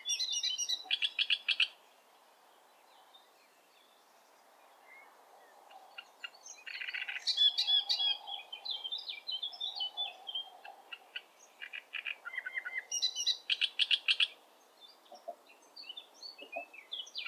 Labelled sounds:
Great Reed Warbler (Acrocephalus arundinaceus)
- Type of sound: song